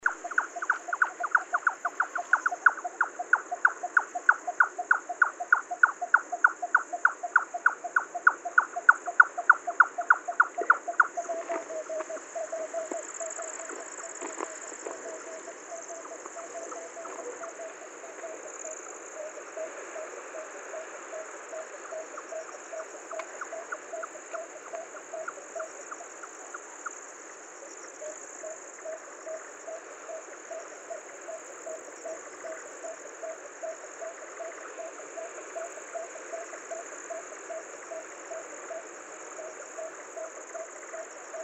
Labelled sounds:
Jungle Nightjar (Caprimulgus indicus)
- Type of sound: call, song
- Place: Bokkapuram area, The Nilgiris County, Tamil Nadu, India
- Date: 2017-04-17 19:00